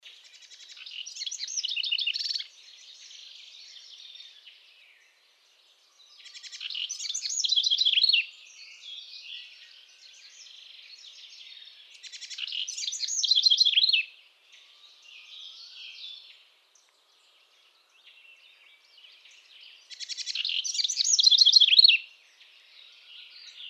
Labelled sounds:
House Wren (Troglodytes aedon)
- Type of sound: song
- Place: Arcadia Campground, Pinalenos, Graham County, Arizona, United States
- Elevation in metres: 2000
- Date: 2015-06-03 05:35
- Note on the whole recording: Individual No 2 of four recorded on this date